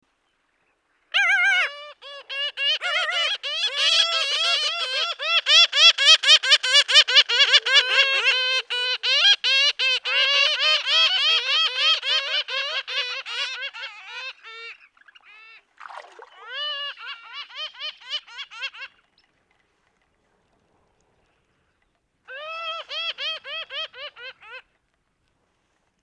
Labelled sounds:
Pomarine Jaeger (Stercorarius pomarinus)
- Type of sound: call
- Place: Gaswell Road, Barrow, North Slope Borough, Alaska, United States
- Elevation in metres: 0
- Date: 2014-06-28 11:00
- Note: natural vocalizations; long calls from three birds as one of them flew in from the distance and interacted with a pair near a nest. All of these calls given while in the air, with all of the birds performing multiple "v-glides" during the most intense portion of the calling. At the end of the cut the interloper and one of the birds flew off towards the territory boundary while the other came back to mobbing us. Habitat was wet tundra